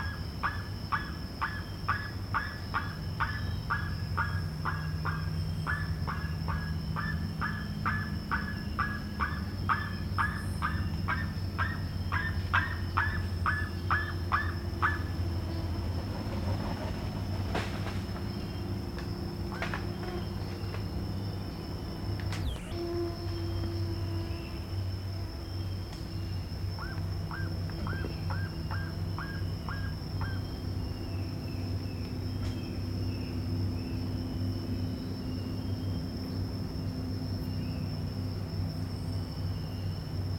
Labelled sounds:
Cauca Guan (Penelope perspicax)
- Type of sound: Mecánico/call